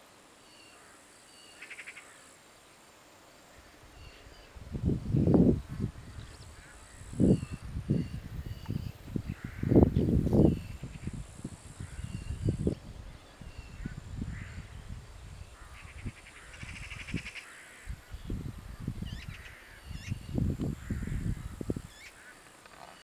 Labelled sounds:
Eurasian Magpie (Pica pica)
- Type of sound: call